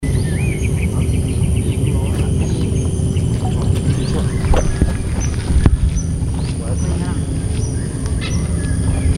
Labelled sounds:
Common Kingfisher (Alcedo atthis)
- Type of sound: flight call
- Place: Pekan Quarry, Pulau Ubin, Singapore
- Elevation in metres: 0
- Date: 2016-12-24 09:30
- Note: We watched this common kingfisher fishing for several minutes in Pekan Quarry. It finally flew off over our heads, calling at the same time